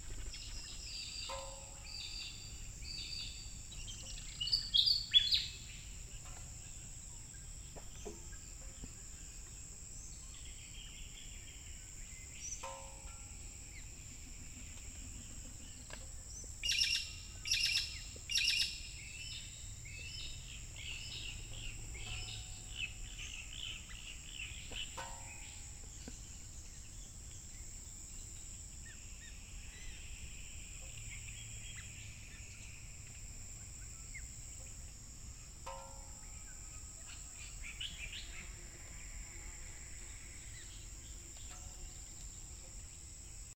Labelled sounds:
Magpie-lark (Grallina cyanoleuca)